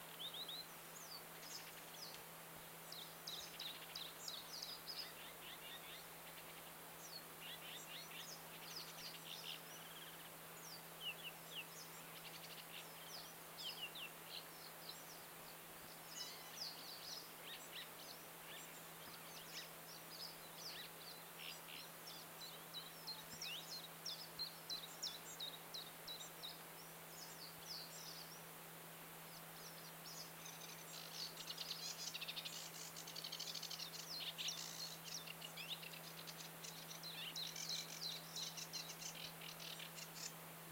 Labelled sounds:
Common Chiffchaff (Phylloscopus collybita)
- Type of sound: song
- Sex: male
- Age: adult
- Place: Dubrava, Brescki rajon, Brest Region, Belarus
- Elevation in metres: 160
- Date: 2022-04-28 12:08
- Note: Is there a call of Reed Banting? At the end of the recording is Sedge Warbler?